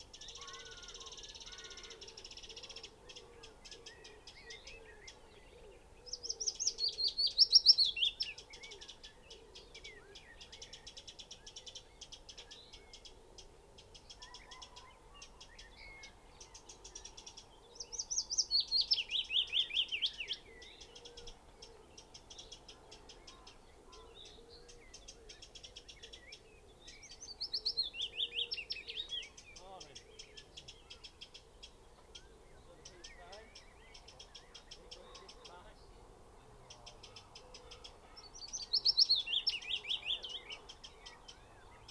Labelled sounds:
Willow Warbler (Phylloscopus trochilus)
- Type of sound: song